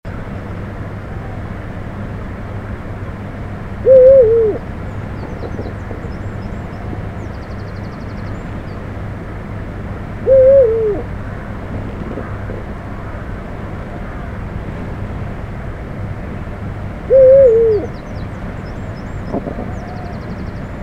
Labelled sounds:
Eurasian Eagle-Owl (Bubo bubo)
- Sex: female
- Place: Miranda do Douro, Miranda do Douro, Bragança, Portugal
- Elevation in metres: 750
- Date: 2017-02-24 07:00